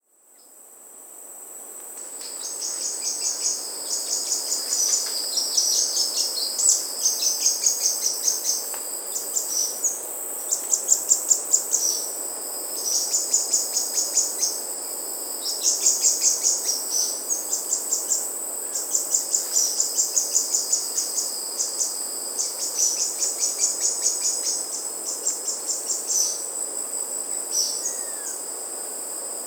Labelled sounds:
Checker-throated Stipplethroat (Epinecrophylla fulviventris)
- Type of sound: call
- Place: Sendero de El Valle, Colombia
- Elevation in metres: 20
- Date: 2022-07-21 11:29